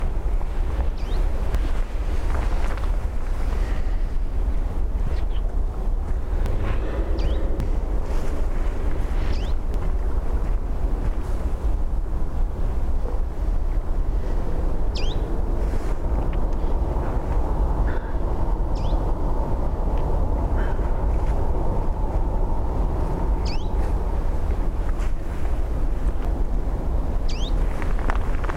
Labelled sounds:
Pallas's Leaf Warbler (Phylloscopus proregulus)
- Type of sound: call
- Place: Swalmen, Roermond, Limburg, Netherlands
- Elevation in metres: 20
- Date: 2023-01-29 11:00